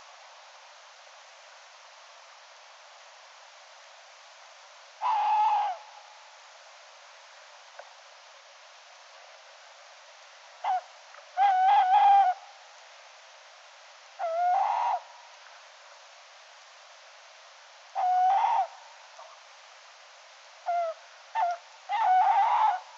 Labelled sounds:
Tawny Owl (Strix aluco)
- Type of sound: call